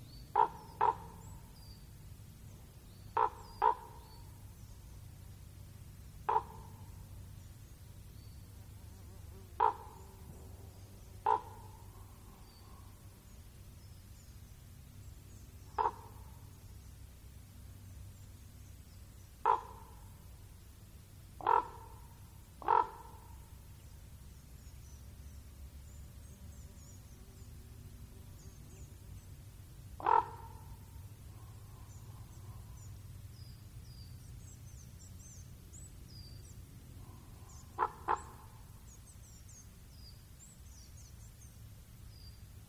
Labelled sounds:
Northern Raven (Corvus corax)
- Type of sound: call